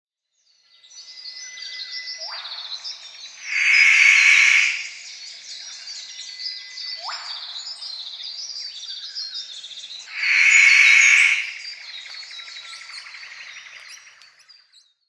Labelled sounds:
Paradise Riflebird (Ptiloris paradiseus)
- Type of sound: song
- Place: Benarkin State Forest, Queensland, Australia
- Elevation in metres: 360
- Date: 2018-09-12 07:00